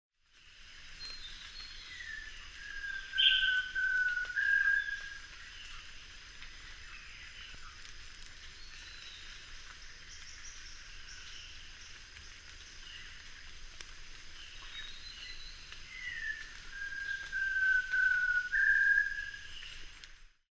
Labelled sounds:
Red-tailed Bristlebill (Bleda syndactylus)